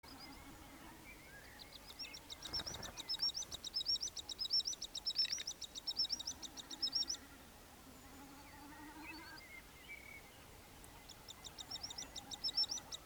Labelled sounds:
Common Sandpiper (Actitis hypoleucos)
- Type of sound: call, song
- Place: Petropavlovo, Kilemarskiy Rayon, Respublika Mariy El, Russian Federation
- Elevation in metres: 80
- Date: 2019-05-04 16:00